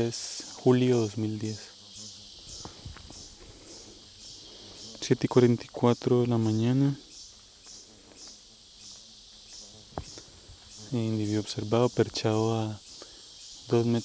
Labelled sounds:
Long-billed Hermit (Phaethornis longirostris)
- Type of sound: song